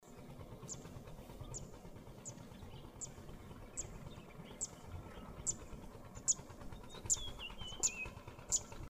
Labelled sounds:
Zitting Cisticola (Cisticola juncidis)
- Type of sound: song
- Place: Chtouka Ait Baha Province, Souss-Massa-Draa, Morocco
- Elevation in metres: 10
- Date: 2014-02-06 11:30